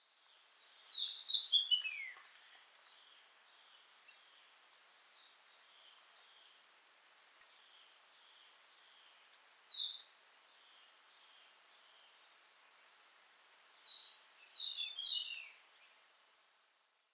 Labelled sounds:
Buff-breasted Babbler (Pellorneum tickelli)
- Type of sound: call, song
- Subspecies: fulvum
- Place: Tad Leuk, Phou Khao Khouay, Bolikhamsai, Laos
- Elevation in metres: 260
- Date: 2020-11-02 07:15